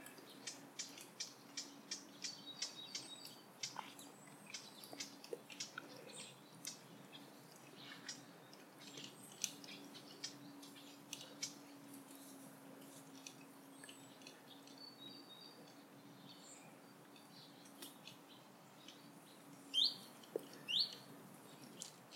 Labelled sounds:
Eurasian Blackcap (Sylvia atricapilla)
- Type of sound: call